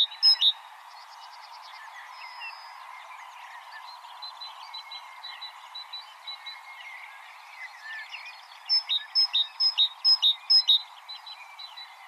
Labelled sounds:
Great Tit (Parus major)
- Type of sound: song